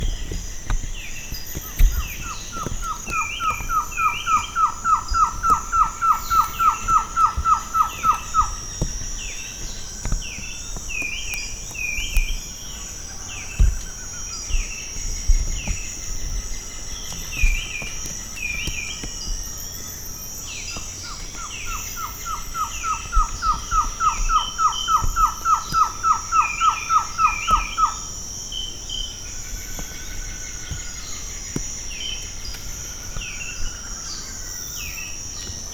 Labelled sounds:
Green-backed Trogon (Trogon viridis)
- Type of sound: song
- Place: Anavilhanas Archipelago, Brazil
- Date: 2009-04-05
- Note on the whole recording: track T1938